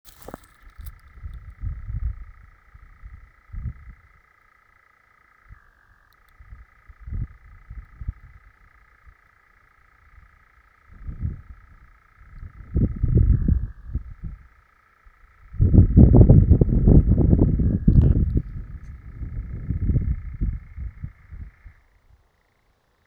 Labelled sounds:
European Nightjar (Caprimulgus europaeus)
- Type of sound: song
- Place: Frederiksværk, Halsnæs Municipality, Capital Region of Denmark, Denmark
- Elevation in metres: 10
- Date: 2018-05-30 00:30